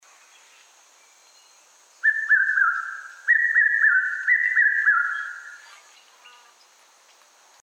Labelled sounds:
Red-chested Cuckoo (Cuculus solitarius)
- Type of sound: song
- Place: Kirimia, Semuliki National Park, Bundibugyo, Western Region, Uganda
- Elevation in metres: 700
- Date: 2015-03-07 08:57